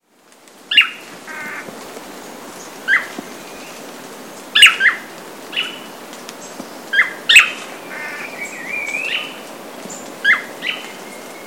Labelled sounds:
Blue Manakin (Chiroxiphia caudata)
- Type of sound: call
- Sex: male
- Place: Serra do Mar State Park. Cunha, Brazil
- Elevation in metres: 1100
- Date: 2013-05-04 09:00
- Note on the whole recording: males dancing in courtship to one female in the forest